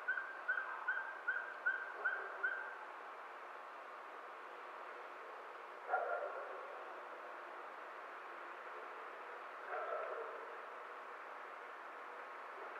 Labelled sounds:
Ferruginous Pygmy Owl (Glaucidium brasilianum)
- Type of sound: song